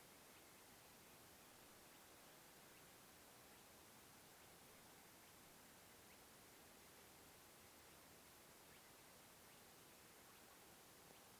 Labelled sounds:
Spotted Crake (Porzana porzana)
- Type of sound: song